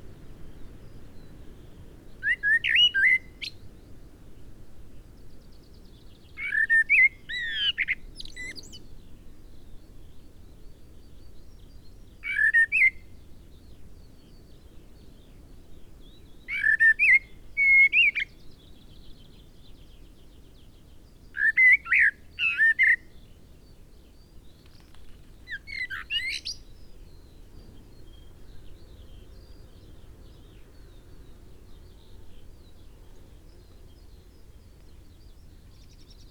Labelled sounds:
Common Blackbird (Turdus merula)
- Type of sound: song